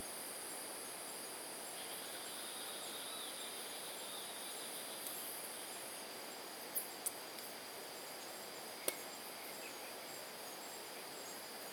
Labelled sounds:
Tropical Shearwater (Puffinus bailloni)
- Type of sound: call
- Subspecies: gunax
- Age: adult
- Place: Imapul, Vanuatu
- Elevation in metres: 240
- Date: 2021-01-10 19:24